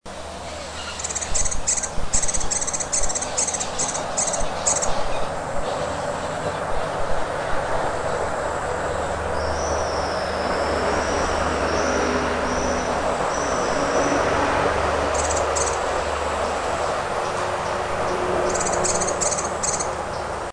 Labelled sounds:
Sapphire-bellied Hummingbird (Chrysuronia lilliae)
- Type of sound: song
- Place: VPNN Isla de Salamanca, Colombia
- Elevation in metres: 25
- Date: 2011-11-28